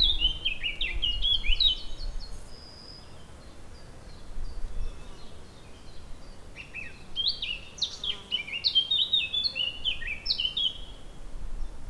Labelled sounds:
Eurasian Blackcap (Sylvia atricapilla)
- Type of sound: song